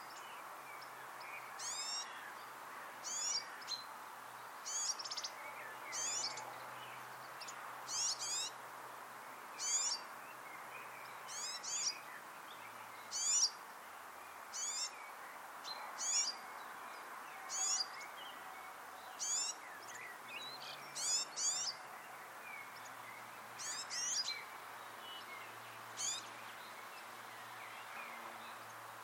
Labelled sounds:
European Serin (Serinus serinus)
- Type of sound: call